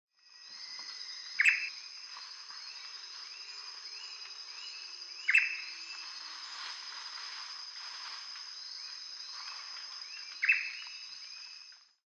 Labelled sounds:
Black-faced Antthrush (Formicarius analis)
- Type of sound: call
- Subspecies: panamensis
- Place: Pipeline road, Panama
- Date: 2015-02-25 5:00